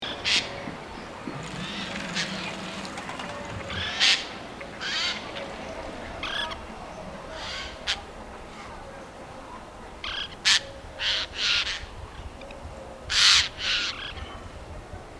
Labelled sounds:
Eurasian Jay (Garrulus glandarius)
- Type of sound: call
- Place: Katwijk, Zuid-Holland, Netherlands
- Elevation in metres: 0
- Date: 2009-03-21
- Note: Four birds flying over giving different type of calls